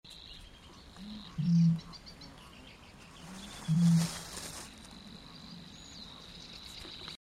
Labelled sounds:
Eurasian Bittern (Botaurus stellaris)
- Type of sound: song
- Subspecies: stellaris
- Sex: male
- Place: Toky, Pidvolochys'kyi district, Ternopil's'ka oblast, Ukraine
- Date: 2014-04-22